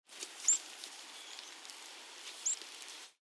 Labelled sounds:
European Rock Pipit (Anthus petrosus)
- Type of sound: call
- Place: Westerveld - Vlieland, Netherlands
- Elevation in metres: 0
- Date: 2012-10-20 09:30